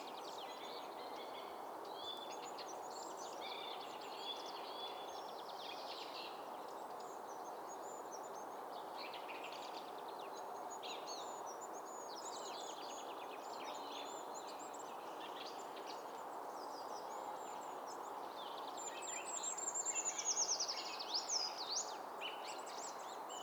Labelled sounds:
Eurasian Treecreeper (Certhia familiaris)
- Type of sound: song